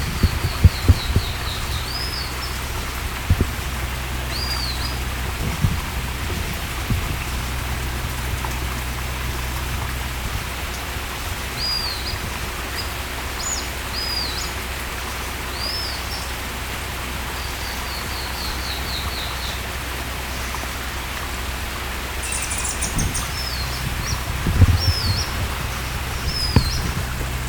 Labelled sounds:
Rufous-thighed Kite (Harpagus diodon)
- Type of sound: song